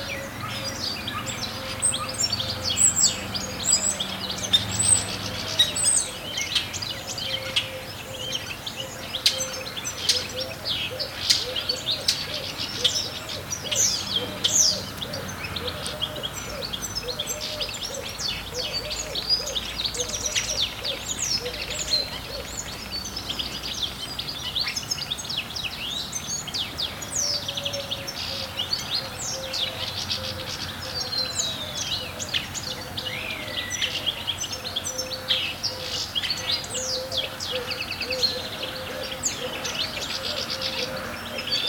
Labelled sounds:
Common Starling (Sturnus vulgaris)
- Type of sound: song